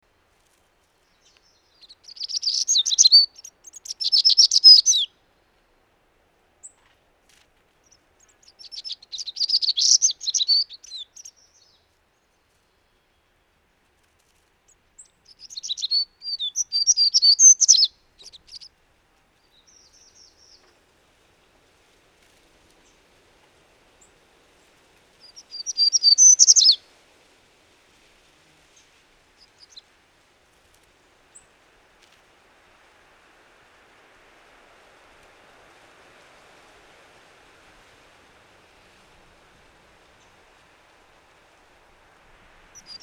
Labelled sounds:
Hermit Warbler (Setophaga occidentalis)
- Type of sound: song
- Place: Mary's Peak, Benton Co., Oregon, United States
- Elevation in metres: 1200
- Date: 2013-07-19 09:40
- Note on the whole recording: 'unstructured' song from the same male as in XC143028 in response to playback